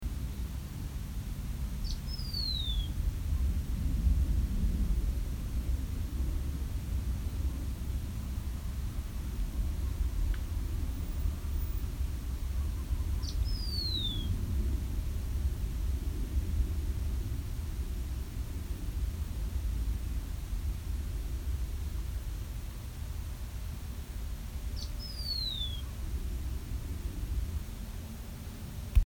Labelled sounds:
White-tailed Nightjar (Hydropsalis cayennensis)
- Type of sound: song
- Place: Urcuqui, Provincia de Imbabura, Ecuador
- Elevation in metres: 2200
- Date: 2019-02-12 21:00
- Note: 4-5 birds heard calling from the same spot